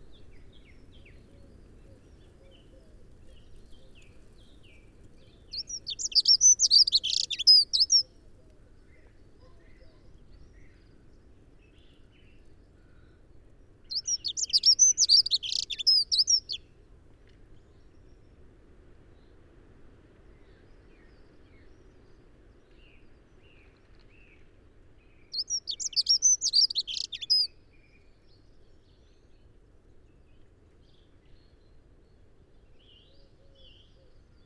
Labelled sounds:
Dunnock (Prunella modularis)
- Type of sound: song